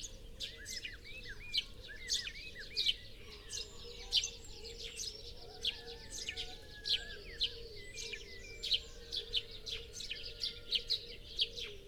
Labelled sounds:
Eurasian Collared Dove (Streptopelia decaocto)
- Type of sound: song